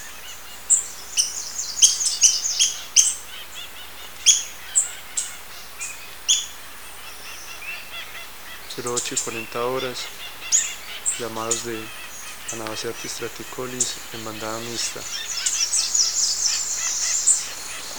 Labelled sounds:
Montane Foliage-gleaner (Anabacerthia striaticollis)
- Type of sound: call
- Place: Bremen-Buenos Aires, Vereda Cruces, Filandia, Quindío, Colombia
- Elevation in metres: 1930
- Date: 2008-01-13 08:40
- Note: One bird in mixed flock. ID accurancy: 100%. Habitat: subcanopy of Secondary humid forest. Code: OHM020A_2007 Anabacerthia striaticollis. Equipment: Marantz PMD 222 with Sennheiser ME 66, TDK 60 SA-II